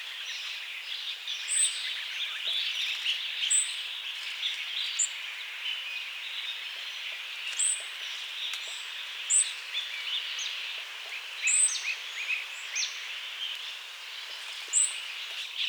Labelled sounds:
Grey-backed Thrush (Turdus hortulorum)
- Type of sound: call, flight call
- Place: Jiulianshan NR, Jiangxi, China
- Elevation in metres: 400
- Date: 2009-03-15 09:30
- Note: A bird flushed from cultivated area next to forest. Calling while perched and in flight